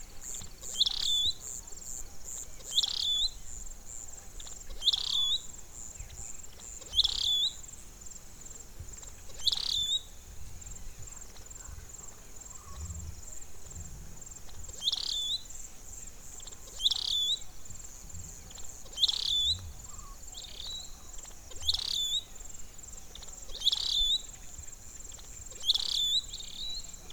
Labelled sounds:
Four-banded Sandgrouse (Pterocles quadricinctus)
- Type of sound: call